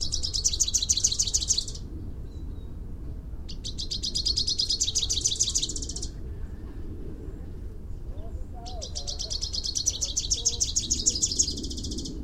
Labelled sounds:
Rufous-capped Warbler (Basileuterus rufifrons)
- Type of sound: song
- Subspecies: dugesi
- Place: PARQUE ECOLOGICO AJUSCO MEDIO, Mexico
- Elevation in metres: 2700
- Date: 2015-08-08 08:00
- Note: wildtronics the bird you heard, it's the one you see